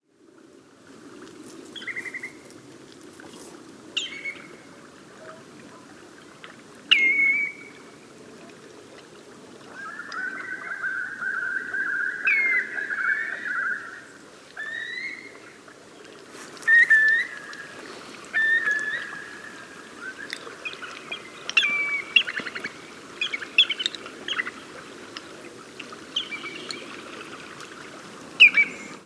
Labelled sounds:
Common Redshank (Tringa totanus)
- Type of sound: call
- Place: Borough of Colchester, Essex, England, United Kingdom
- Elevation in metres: 0
- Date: 2022-12-10 10:00